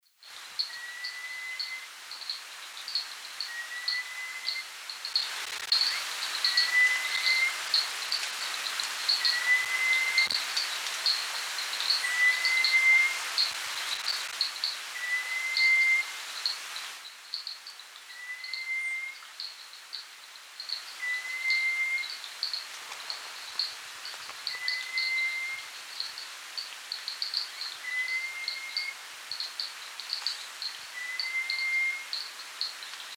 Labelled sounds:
Bicolored Antpitta (Grallaria rufocinerea)
- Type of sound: song
- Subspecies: rufocinerea
- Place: Finca La Carbonera (canon del rio Toche), Tolima, Colombia
- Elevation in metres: 2800
- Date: 1998-06-09 09:26
- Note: Response to playback. Cut 1 of 2 one record